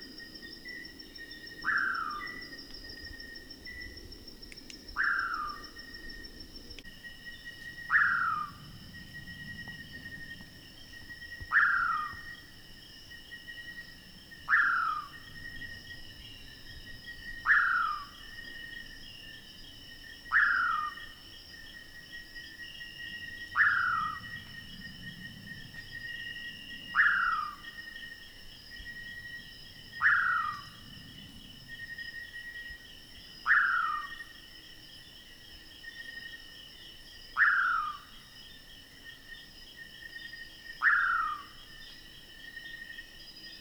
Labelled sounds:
Ocellated Poorwill (Nyctiphrynus ocellatus)
- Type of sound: song